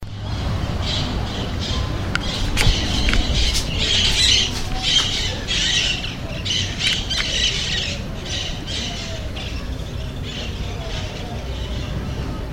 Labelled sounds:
Pacific Parakeet (Psittacara strenuus)
- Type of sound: call
- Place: San Salvador, El Salvador
- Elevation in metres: 750
- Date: 2013-02-22 17:00
- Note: Flock of Aratinga strenua flying over